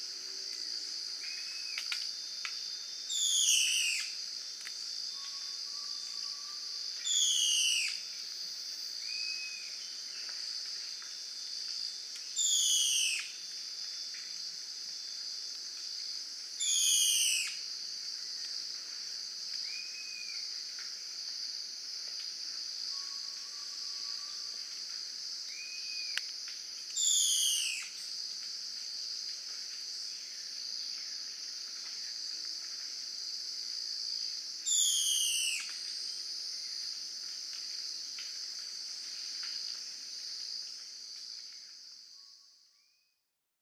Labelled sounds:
Black-spotted Bare-eye (Phlegopsis nigromaculata)